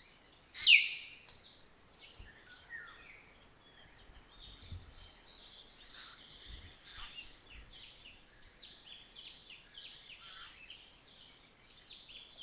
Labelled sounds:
Southern Hill Myna (Gracula indica)
- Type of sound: call